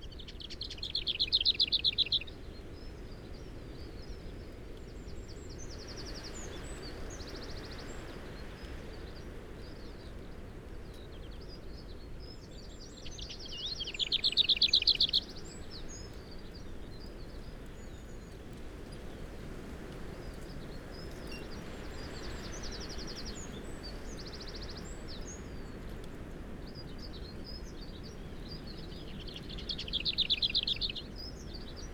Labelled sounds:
Lesser Whitethroat (Curruca curruca)
- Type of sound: song